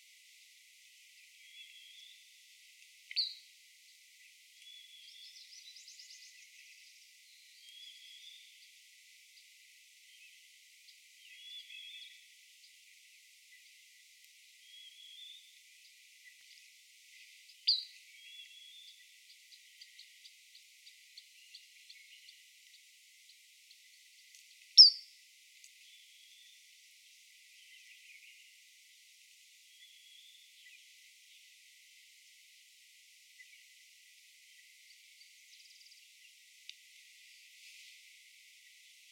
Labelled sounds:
Three-banded Plover (Charadrius tricollaris)
- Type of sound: call